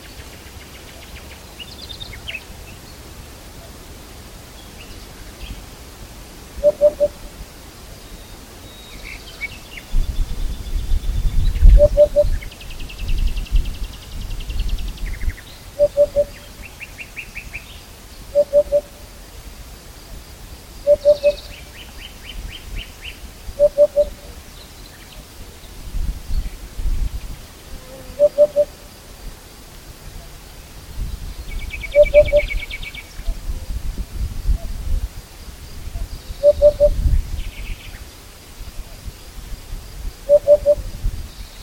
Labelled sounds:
Eurasian Hoopoe (Upupa epops)
- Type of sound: song